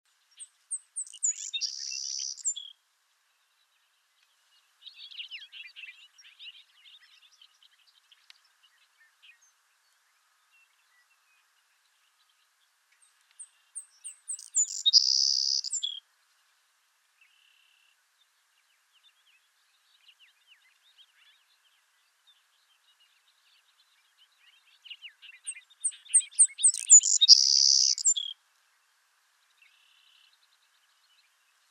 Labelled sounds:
Savannah Sparrow (Passerculus sandwichensis)
- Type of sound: song
- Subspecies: nevadensis
- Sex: male
- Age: adult
- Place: Lamoille, Elko County, Nevada, United States
- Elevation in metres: 1700
- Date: 2018-06-12 08:17
- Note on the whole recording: interval shortened at 1:34